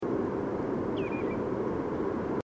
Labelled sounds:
Common Redshank (Tringa totanus)
- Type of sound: call
- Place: Thurrock (near Chafford Hundred), Essex, England, United Kingdom
- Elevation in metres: 30
- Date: 2017-07-25 23:30